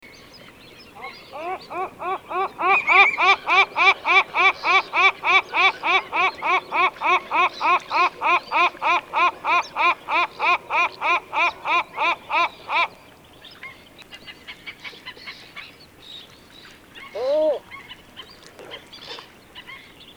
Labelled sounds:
Yellow-footed Gull (Larus livens)
- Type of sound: call
- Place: Obsidian Butte, Salton Sea, Imperial Co., California, United States
- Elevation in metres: -70
- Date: 2014-08-30 18:50
- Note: natural vocalization; 'long call' and one low-pitched single note call from a single bird sitting about 10m offshore